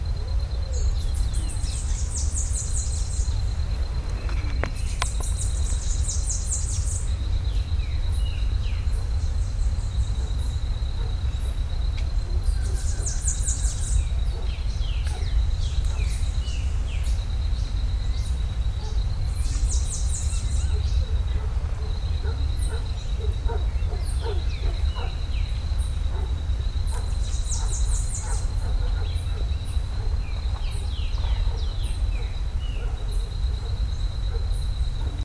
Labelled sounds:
Bananaquit (Coereba flaveola)
- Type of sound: song
- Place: Botelhos, Minas Gerais, Brazil
- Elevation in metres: 950
- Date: 2014-08-29 10:00